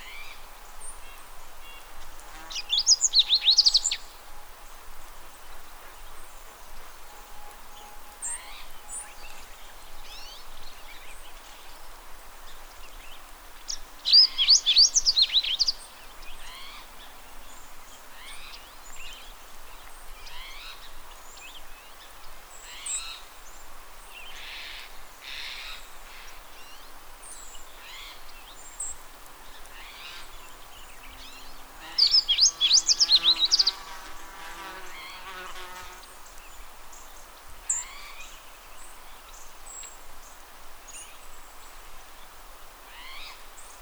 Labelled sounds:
Sooty Fox Sparrow (Passerella unalaschcensis)